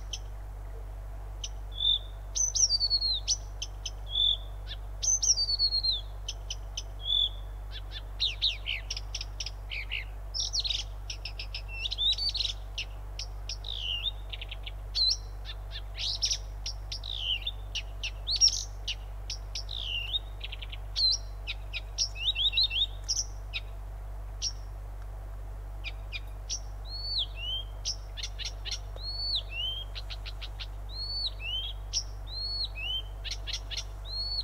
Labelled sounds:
Blyth's Reed Warbler (Acrocephalus dumetorum)